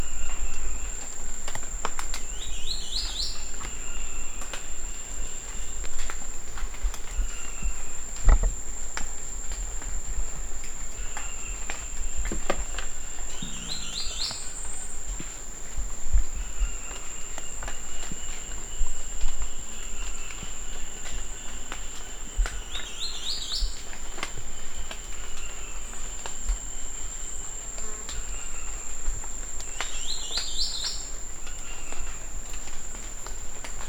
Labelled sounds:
Wedge-billed Woodcreeper (Glyphorynchus spirurus)
- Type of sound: call, song
- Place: Cerro Azúl, Serranía de la Lindosa, San José Del Guaviare, Guaviare, Colombia
- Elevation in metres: 220
- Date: 2016-10-23 09:30
- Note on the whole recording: Cantos gradabos en bordes de bosque secundario, en formación rocosa